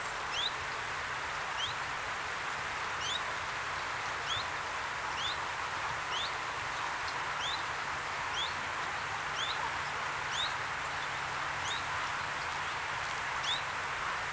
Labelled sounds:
Common Chiffchaff (Phylloscopus collybita)
- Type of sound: call
- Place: Gemeinde Schlins (near Schlins), Feldkirch, Vorarlberg, Austria
- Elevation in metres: 480
- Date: 2021-09-05 09:00
- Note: ZOOM H4n Pro, creek with trees and shrubs in open field, bird seen very well